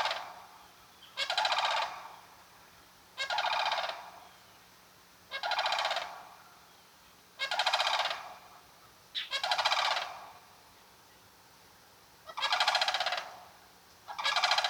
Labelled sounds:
Sandhill Crane (Antigone canadensis)
- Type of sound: call